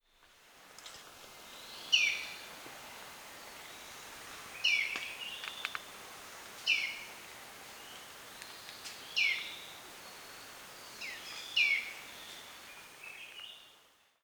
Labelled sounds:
Dark-necked Tailorbird (Orthotomus atrogularis)
- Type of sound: 'tew', call
- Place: Khlong Suan, Khlong Saeng Wildlife Sanctuary, Suratthani Province, Thailand
- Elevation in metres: 110
- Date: 2016-03-09 06:50